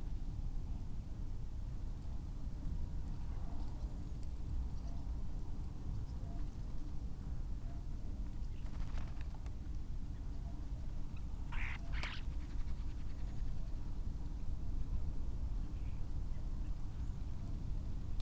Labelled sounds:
Common Starling (Sturnus vulgaris)